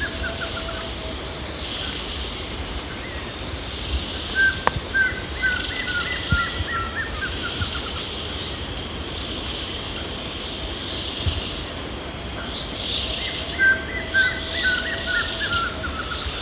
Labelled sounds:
White-streaked Antvireo (Dysithamnus leucostictus)
- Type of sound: song